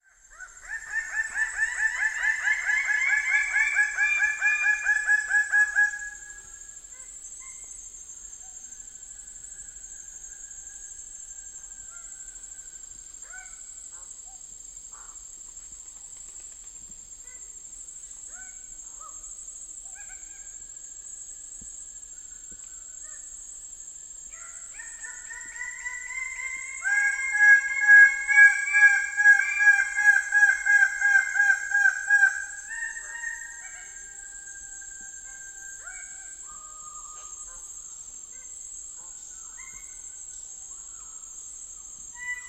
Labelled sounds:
Greater Bird-of-paradise (Paradisaea apoda)
- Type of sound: call
- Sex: male
- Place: km 17 Kiunga-Tabubil road, Western Province, Papua New Guinea
- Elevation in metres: 70
- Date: 2017-08-27 16:30
- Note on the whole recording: Birds calling from nearby area to lek, which was situated on the major boughs of a tall, bear try overhead. Birds slightly scattered through different trees nearby; not on on the actual lekking tree